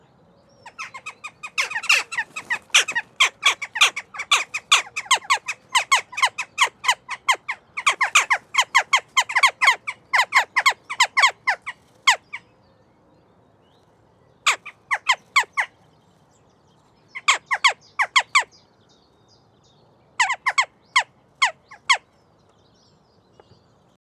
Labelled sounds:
Western Jackdaw (Coloeus monedula)
- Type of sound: call
- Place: Hessay, York, England, United Kingdom
- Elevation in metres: 20
- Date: 2024-03-30 07:30